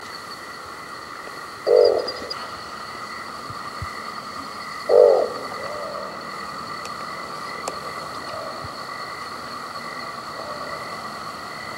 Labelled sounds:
Rusty-barred Owl (Strix hylophila)
- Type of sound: song
- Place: Intervales National Park, Sao Paulo, Brazil
- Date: 2004-08-04 18:30
- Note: ID certainty 100%. (Archiv. tape 330 side B track 2 seq. A)